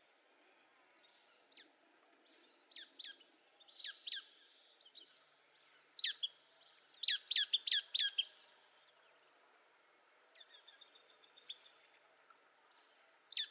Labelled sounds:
Brown-headed Nuthatch (Sitta pusilla)
- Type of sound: call